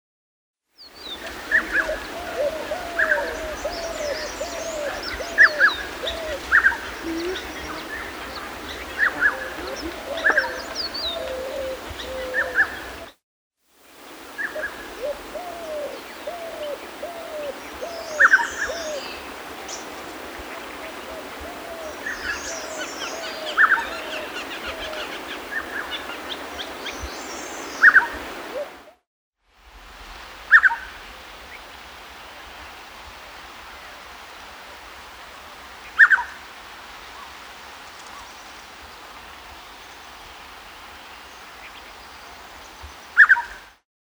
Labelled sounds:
Rusty-cheeked Scimitar Babbler (Erythrogenys erythrogenys)
- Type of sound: call, song
- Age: adult
- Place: Mangde Chu River bridge, near Wangdinong camp, Trongsa, Bhutan
- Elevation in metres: 900
- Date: 1994-05-07 12:45